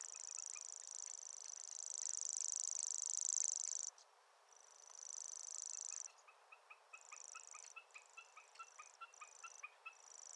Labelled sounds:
Common Grasshopper Warbler (Locustella naevia)
- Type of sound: song
- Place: Lilla Homsjön, Borlänge, Dalarna, Sweden
- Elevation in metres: 110
- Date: 2014-05-27 23:33
- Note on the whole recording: Strange song with a lot of breaks and other calls. At 0:21 changing tempo. A second recording starts at 0:29, made 4 minutes later than the first one. The habitat was an open field with high grass close to a lake. Strong wind. Wind noise has been filtered away